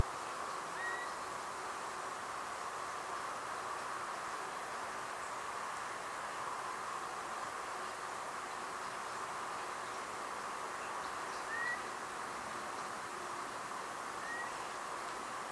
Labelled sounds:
Eurasian Curlew (Numenius arquata)
- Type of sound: flight call
- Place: Maarn, Utrechtse Heuvelrug, Utrecht, Netherlands
- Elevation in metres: 10
- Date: 2018-06-28 00:30